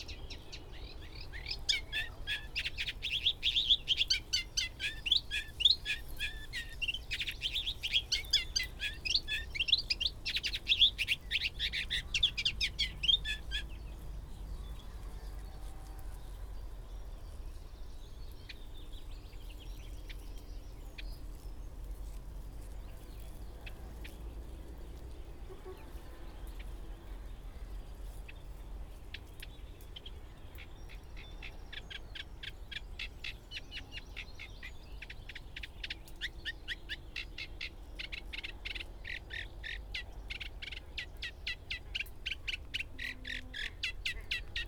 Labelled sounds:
Eurasian Reed Warbler (Acrocephalus scirpaceus)
- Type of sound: call
- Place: Great Britain, Somerset, England, United Kingdom
- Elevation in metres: 0
- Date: 2019-04-26 13:50